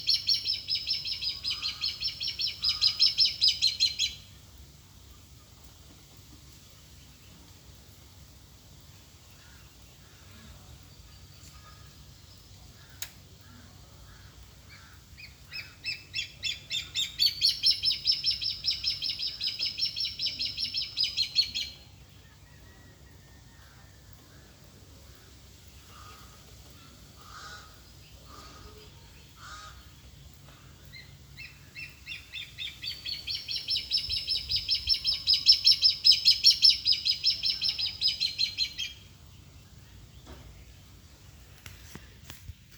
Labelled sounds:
African Pied Hornbill (Lophoceros fasciatus)
- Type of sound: song